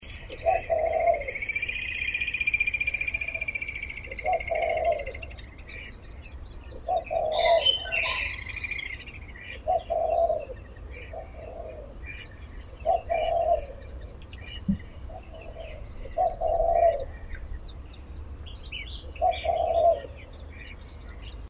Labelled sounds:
Little Grebe (Tachybaptus ruficollis)
- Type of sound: song
- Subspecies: poggei
- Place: Hangzhou Shi, Zhejiang Sheng, China
- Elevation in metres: 300
- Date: 2013-05-01 08:00